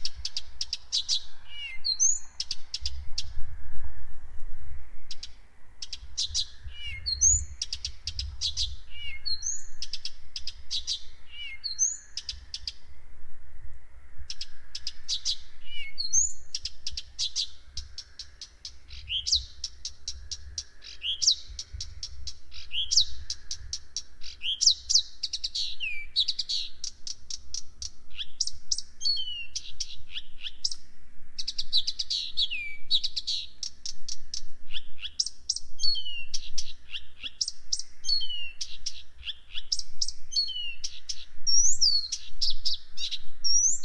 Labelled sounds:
Blyth's Reed Warbler (Acrocephalus dumetorum)